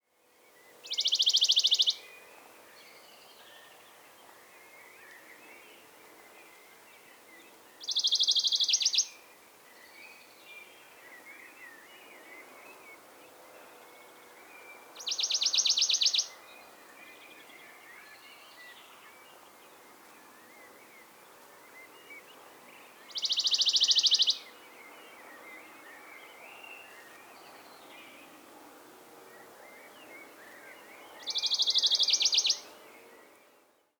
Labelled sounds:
Western Bonelli's Warbler (Phylloscopus bonelli)
- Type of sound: song
- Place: Saint-Vallier-de-Thiey, Alpes-Maritimes, Provence-Alpes-Côte d'Azur, France
- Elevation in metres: 650
- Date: 2016-05-26 19:55